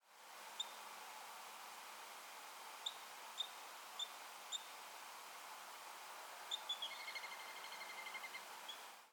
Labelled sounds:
Little Grebe (Tachybaptus ruficollis)
- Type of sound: nocturnal flight call
- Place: Coulaines, Sarthe, Pays de la Loire, France
- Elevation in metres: 50
- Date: 2021-05-25 03:00